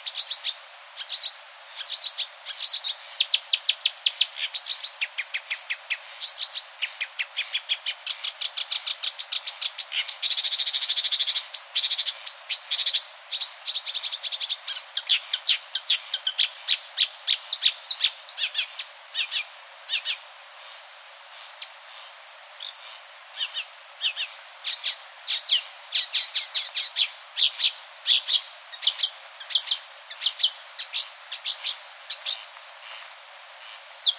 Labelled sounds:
Marsh Warbler (Acrocephalus palustris)